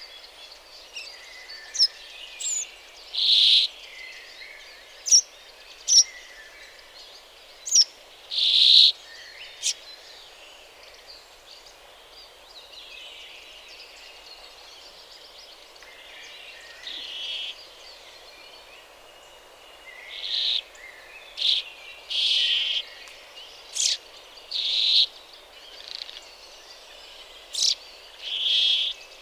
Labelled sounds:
Brambling (Fringilla montifringilla)
- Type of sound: song